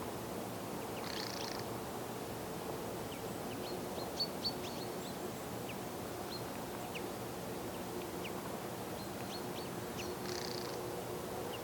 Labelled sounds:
Mistle Thrush (Turdus viscivorus)
- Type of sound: flight call
- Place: Kalmthout, Antwerpen, Vlaanderen, Belgium
- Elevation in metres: 20
- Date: 2018-10-10 00:00